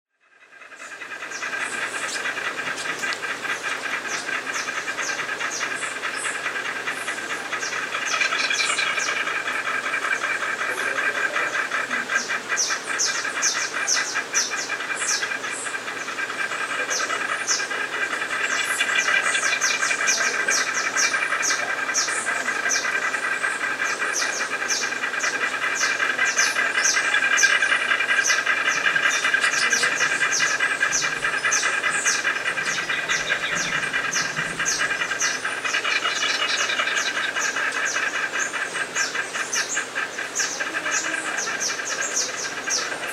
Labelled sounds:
Toucan Barbet (Semnornis ramphastinus)
- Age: nestling
- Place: El Descanso, km55, Valle de Anchicaya, Colombia
- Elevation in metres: 1300
- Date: 2023-05-11 11:00